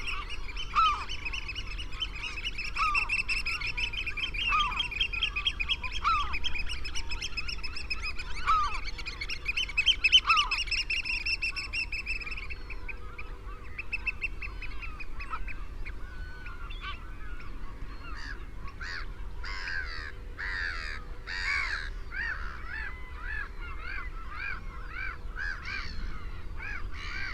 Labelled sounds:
Eurasian Oystercatcher (Haematopus ostralegus)